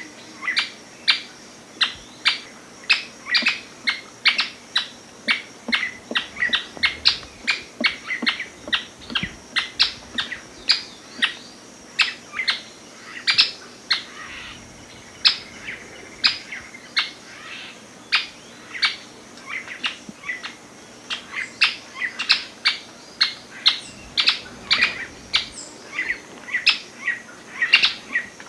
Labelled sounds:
Straight-billed Woodcreeper (Dendroplex picus)
- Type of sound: call